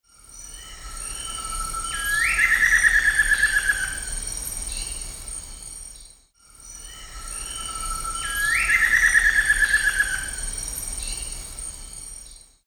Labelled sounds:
Black-striped Woodcreeper (Xiphorhynchus lachrymosus)
- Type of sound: song
- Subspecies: lachrymosus
- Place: Esmeraldas: Playa de Oro, village and vicinity, Río Santiago, Ecuador
- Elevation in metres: 130
- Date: 1997-07-25